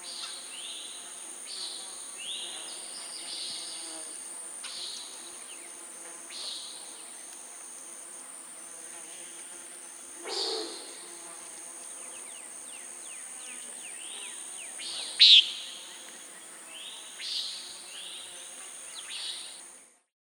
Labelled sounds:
Common Nighthawk (Chordeiles minor)
- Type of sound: flight call